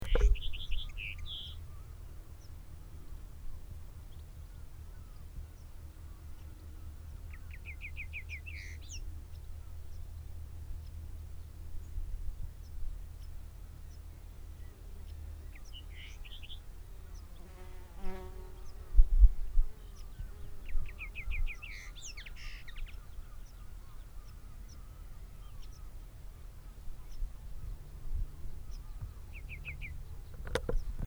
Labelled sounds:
Common Linnet (Linaria cannabina)
- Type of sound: song
- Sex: male
- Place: Great Britain (near Gardenstown), Aberdeenshire, Scotland, United Kingdom
- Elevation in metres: 10
- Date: 2019-07-05 10:00
- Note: Song from bird in coastal gorse